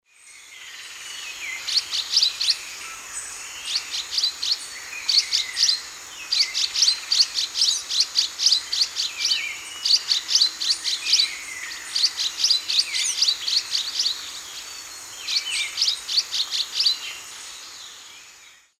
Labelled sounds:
Southern Rough-winged Swallow (Stelgidopteryx ruficollis)
- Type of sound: song
- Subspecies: uropygialis
- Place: Esmeraldas: Playa de Oro, village and vicinity, Río Santiago, Ecuador
- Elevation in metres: 60